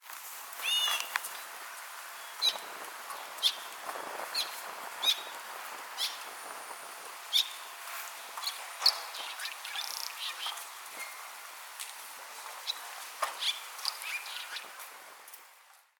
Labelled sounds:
Red-rumped Swallow (Cecropis daurica)
- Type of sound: call
- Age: adult
- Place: Melendugno (near Torre dell'Orso), Provincia di Lecce, Puglia, Italy
- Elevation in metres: 20
- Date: 2020-07-20 10:00